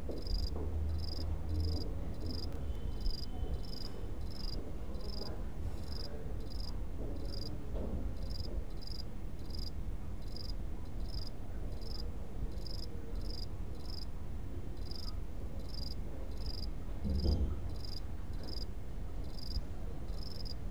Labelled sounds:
Loxoblemmus parabolicus
- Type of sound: calling song
- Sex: male
- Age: adult
- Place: West Sumatra, Maninjau, Indonesia
- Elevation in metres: 500
- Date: 1995-03-19 08:00
- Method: studio recording
- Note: Filename: 0794_2lo.wav; light: artificial light; tape no.: SO2/95; filter: cut below 500 Hz; in kleiner Plastikdose; Bel